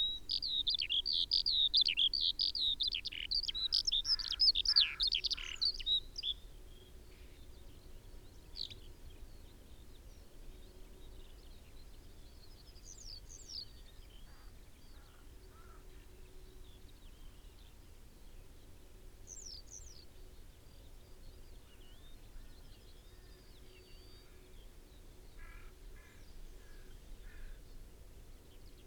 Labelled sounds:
Eurasian Skylark (Alauda arvensis)
- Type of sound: song